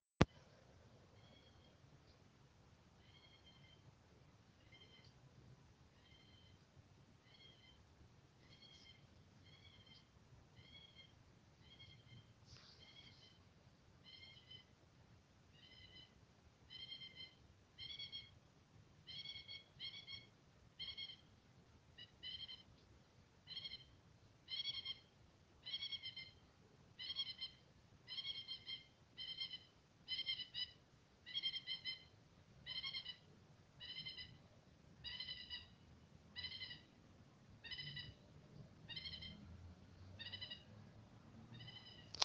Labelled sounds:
Peruvian Thick-knee (Burhinus superciliaris)
- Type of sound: flight call
- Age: adult
- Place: Ate (near Cercado de Lima), Provincia de Lima, Municipalidad Metropolitana de Lima, Peru
- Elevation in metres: 850
- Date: 2020-10-10 06:30